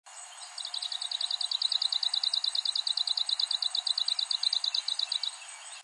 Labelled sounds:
Plain Prinia (Prinia inornata)
- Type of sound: call
- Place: สะพานท่าเสา (near Tambon Tha It), Amphoe Mueang Uttaradit, Chang Wat Uttaradit, Thailand
- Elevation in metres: 70
- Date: 2017-07-24 10:30